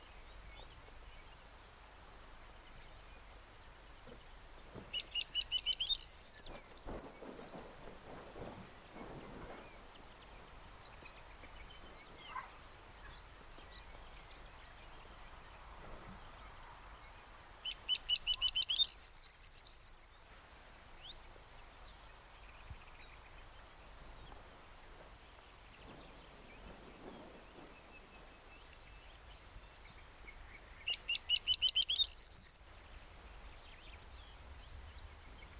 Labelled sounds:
Corn Bunting (Emberiza calandra)
- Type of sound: song
- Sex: male
- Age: adult
- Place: Teba (cola del embalse), Spain
- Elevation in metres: 360
- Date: 2022-04-21 09:30